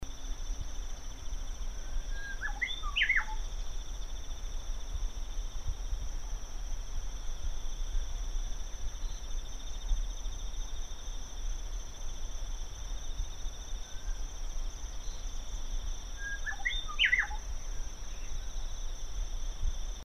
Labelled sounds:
Whiskered Wren (Pheugopedius mystacalis)
- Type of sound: song
- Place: Huila, Municipio Teruel, Vereda Corrales, Finca El Diamante, Colombia
- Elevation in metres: 1700
- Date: 2010-02-16